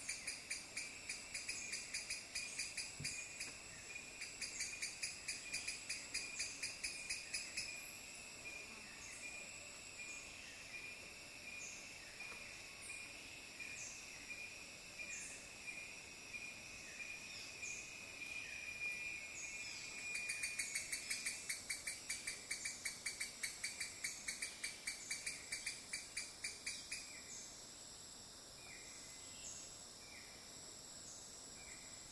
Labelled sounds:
Helmeted Pygmy Tyrant (Lophotriccus galeatus)
- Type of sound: song